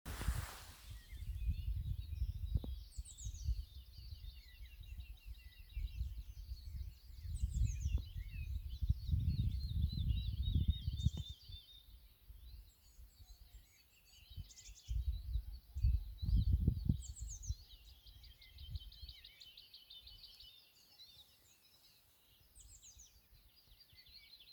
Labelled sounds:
Woodlark (Lullula arborea)
- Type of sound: song
- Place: Svartebäck, Mellerud Municipality, Västra Götalands län, Sweden
- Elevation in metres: 50
- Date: 2020-05-02 06:00